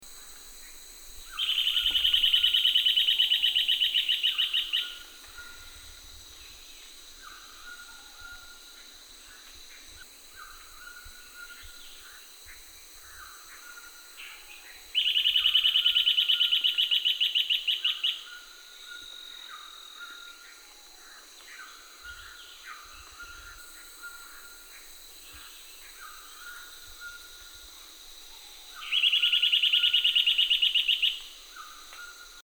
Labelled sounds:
Chestnut-belted Gnateater (Conopophaga aurita)
- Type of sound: song
- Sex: male
- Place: Novo Aripuanã, Amazonas, Brazil
- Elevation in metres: 80
- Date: 2017-06-25 09:30